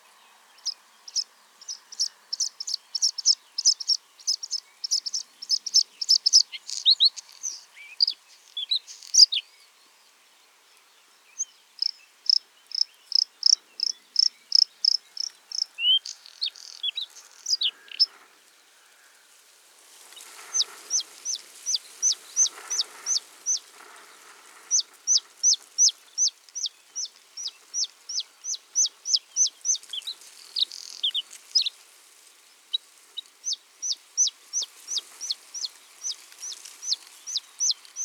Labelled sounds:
Bluethroat (Luscinia svecica)
- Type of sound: song
- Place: Les Fosses, Deux-Sèvres, Nouvelle-Aquitaine, France
- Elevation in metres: 60
- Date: 2019-05-05 09:00